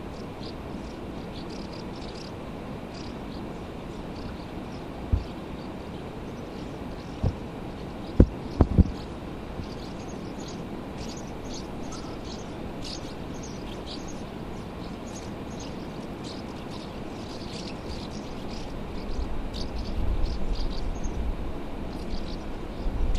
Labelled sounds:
Common House Martin (Delichon urbicum)